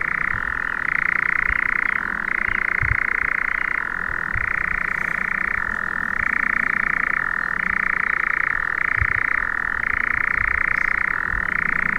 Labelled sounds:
European Nightjar (Caprimulgus europaeus)
- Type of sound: song